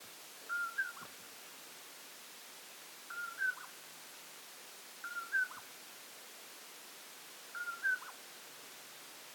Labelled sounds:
Common Poorwill (Phalaenoptilus nuttallii)
- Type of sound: song
- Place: Bill Williams River NWR, Arizona, United States
- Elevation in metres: 150
- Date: 2014-04-05 20:10